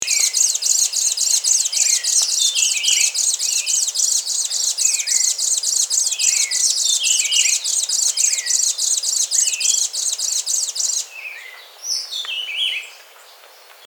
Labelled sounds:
Black-capped Tanager (Stilpnia heinei)
- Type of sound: song
- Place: RNA Hormiguero de Torcoroma, Ocaña, Norte de Santander, Colombia
- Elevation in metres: 1600
- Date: 2008-08-03 06:10
- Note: first little bit cut off